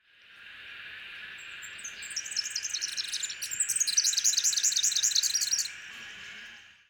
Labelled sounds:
Superb Fairywren (Malurus cyaneus)
- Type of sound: song
- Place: Glen Davis, New South Wales, Australia
- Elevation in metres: 280
- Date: 2013-06-04 11:30